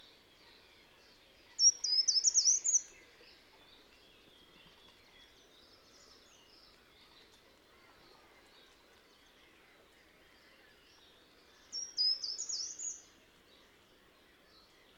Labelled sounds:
Short-toed Treecreeper (Certhia brachydactyla)
- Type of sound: song
- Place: Hensies, Hainaut, Wallonie, Belgium
- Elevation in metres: 20
- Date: 2020-05-01 12:00
- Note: Windy conditions. HP Filter 1000Hz, -6dB. Telinga Pro 5 + H5